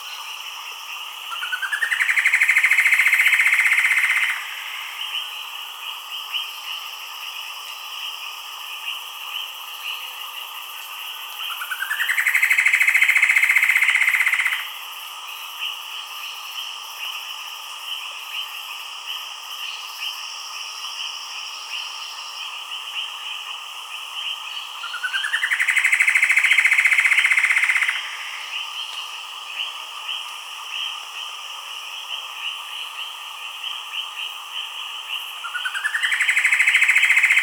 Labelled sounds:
Plumbeous Antbird (Myrmelastes hyperythrus)
- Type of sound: song
- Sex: male
- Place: Sani Lodge, Sucumbíos, Ecuador
- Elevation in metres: 240
- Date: 2019-07-01 07:30